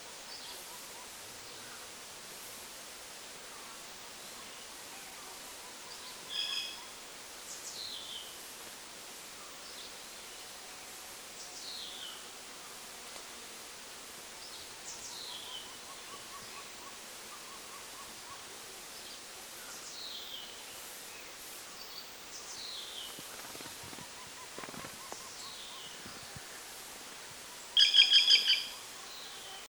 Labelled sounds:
Green Jay (Cyanocorax luxuosus)
- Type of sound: call